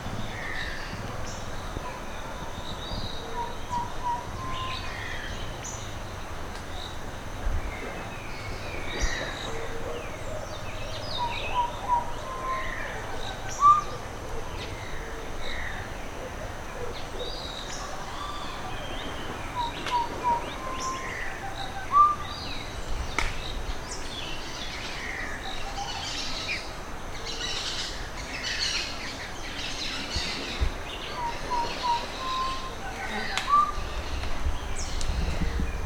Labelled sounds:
Rufous-and-white Wren (Thryophilus rufalbus)
- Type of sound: song
- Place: near La Minca below RNA El Dorado, Sierra de Santa Marta, Magdalena, Colombia
- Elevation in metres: 800
- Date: 2016-04-03 09:00